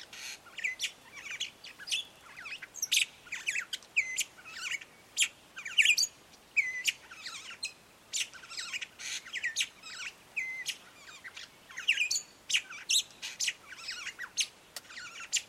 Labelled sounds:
Cape Starling (Lamprotornis nitens)
- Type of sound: song